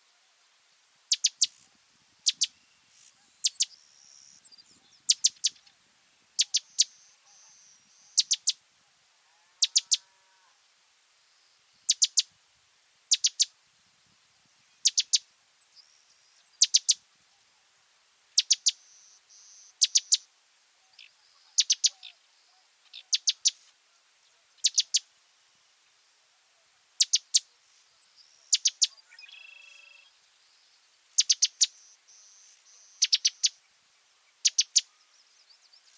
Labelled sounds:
Sedge Wren (Cistothorus stellaris)
- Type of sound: call